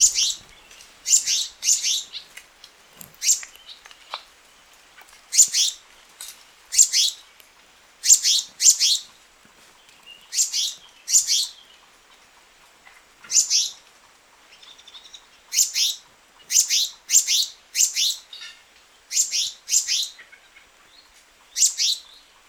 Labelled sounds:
Black-naped Monarch (Hypothymis azurea)
- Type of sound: call
- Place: Lung Sin waterhole, Kaeng Krachan, Phetchaburi, Thailand
- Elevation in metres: 150
- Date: 2021-02-16 15:30